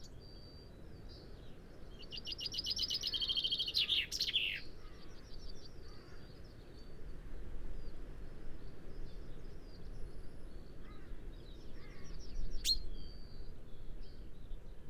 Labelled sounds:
Common Chaffinch (Fringilla coelebs)
- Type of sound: call, song
- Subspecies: coelebs
- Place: Ryedale District, (near Helperthorpe), North Yorkshire, England, United Kingdom
- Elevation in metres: 80
- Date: 2019-03-17 05:50